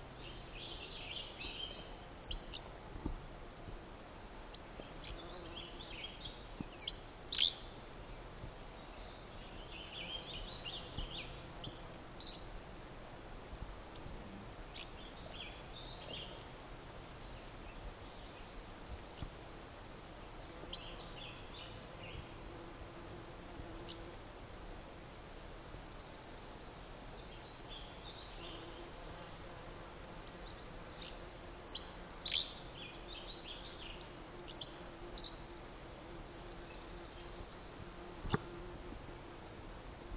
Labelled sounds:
American Dusky Flycatcher (Empidonax oberholseri)
- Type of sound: song